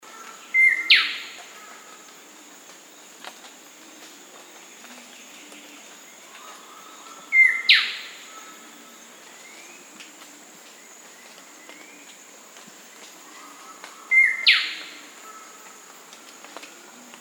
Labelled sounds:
Black-sided Robin (Poecilodryas hypoleuca)
- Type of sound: song
- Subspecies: hypoleuca
- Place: Elevala River, Western Province, Papua New Guinea
- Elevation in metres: 30
- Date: 2007-06-16 08:34
- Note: Response to playback of XC18717